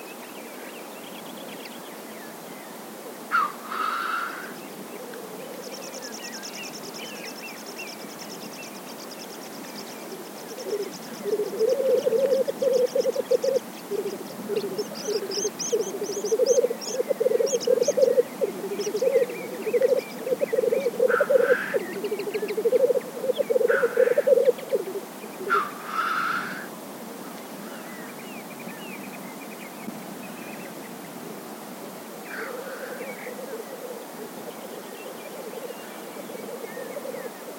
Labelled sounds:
Black Grouse (Lyrurus tetrix)
- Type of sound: song